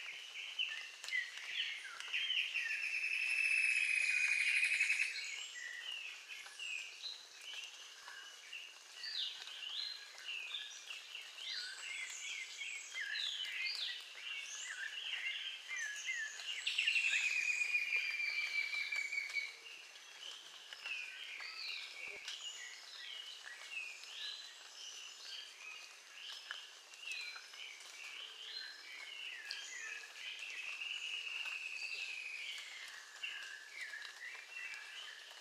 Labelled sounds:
Straight-billed Woodcreeper (Dendroplex picus)